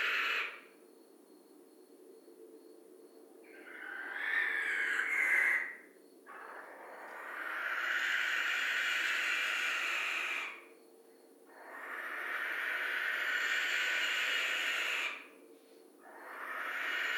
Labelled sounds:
Western Barn Owl (Tyto alba)
- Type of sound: call